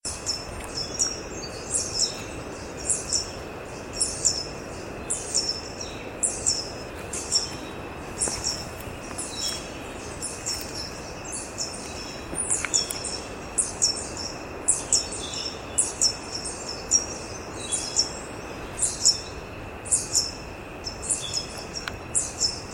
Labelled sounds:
Lesser Violetear (Colibri cyanotus)
- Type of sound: song
- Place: La Mucuy, Sierra Nevada NP, Merida, Venezuela
- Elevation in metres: 1700
- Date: 2009-02-15 07:00